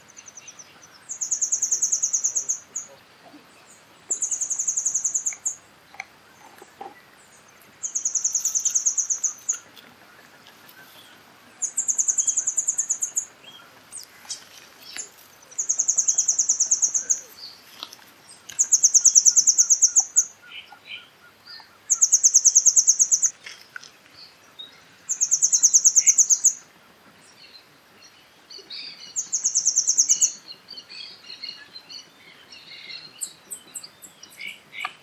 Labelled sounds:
Guira Tanager (Hemithraupis guira)
- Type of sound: song
- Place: Abadiânia, Goiás, Rio capivari, Brazil
- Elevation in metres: 850
- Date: 2019-06-29 8:02